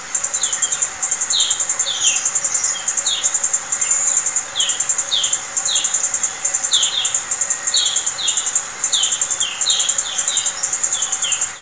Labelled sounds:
Yellow-throated White-eye (Zosterops metcalfii)
- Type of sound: call
- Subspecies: exiguus
- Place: Mt. Balbi, Autonomous Region of Bougainville, Papua New Guinea
- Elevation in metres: 1293
- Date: 2022-11-05 06:35